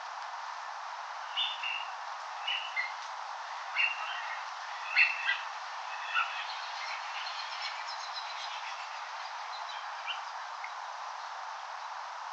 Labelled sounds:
Eurasian Wigeon (Mareca penelope)
- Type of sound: flight call, nocturnal flight call
- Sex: female, uncertain
- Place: tuin Guus, Laplacestraat Amsterdam, Netherlands
- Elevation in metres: 0
- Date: 2021-10-19 00:13
- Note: Recorded with two Primo 172 mics in an urban garden in Amsterdam-Watergraafsmeer (east part of the city), surrounded by houses of 10 meters high. The garden itself is at 5 meter below sea level ... most probably a genuine female. including WINGBEATS